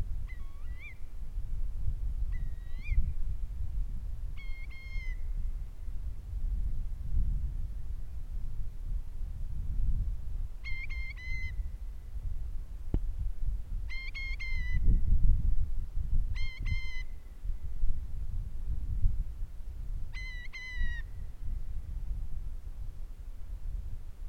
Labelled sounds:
Eurasian Curlew (Numenius arquata)
- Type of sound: alarm call